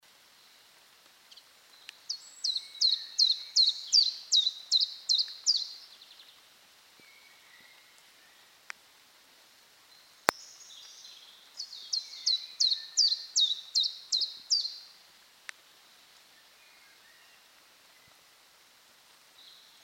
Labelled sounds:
Common Chiffchaff (Phylloscopus collybita)
- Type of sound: song
- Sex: male
- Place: Osankarica, Pohorje, Slovenia
- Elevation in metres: 1200
- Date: 2015-05-16 07:00